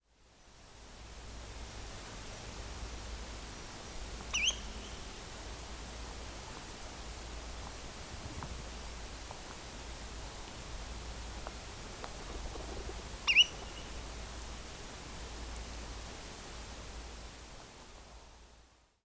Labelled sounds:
Spotted Redshank (Tringa erythropus)
- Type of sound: call, flight call
- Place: Robertsfors Ö, Robertsfors Municipality, Västerbottens län, Sweden
- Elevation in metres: 0
- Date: 2022-07-31 22:00